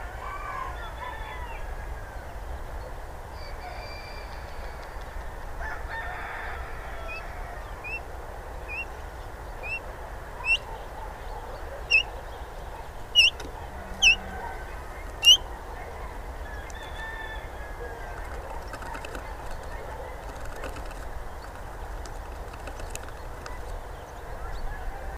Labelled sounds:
Black-winged Kite (Elanus caeruleus)